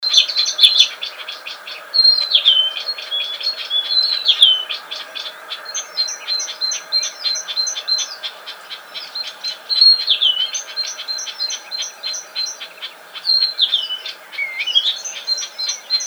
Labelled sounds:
Blyth's Reed Warbler (Acrocephalus dumetorum)
- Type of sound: call
- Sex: female
- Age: adult
- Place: Borlänge, Säter Municipality, Dalarnas län, Sweden
- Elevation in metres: 110
- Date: 2020-06-12 04:30
- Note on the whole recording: NEW VOCALIZATION !!! Two males sings 100 m apart on the banks of the Dalälven river. They have been singing in a duet for about a week now. A new arrived female has appeared at the territory of one of the singing males and accompanies with a steady "tjeth-tjeth-tjeth ..." which takes place at the same time as the male's song, that takes place at a distance of only a few meters and sounds tireless for long periods at night through. Moderate noise reduction - Adobe Audition - Sennheiser ME 66/K6, microphone preamplifier, Olympus LS-12 digital recorder